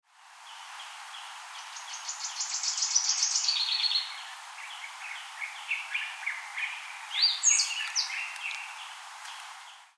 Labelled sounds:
Brown Woodland Warbler (Phylloscopus umbrovirens)
- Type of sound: call, song
- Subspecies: mackenzianus
- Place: Tinderet Forest, Kenya
- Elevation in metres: 2200
- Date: 2016-10-26 09:00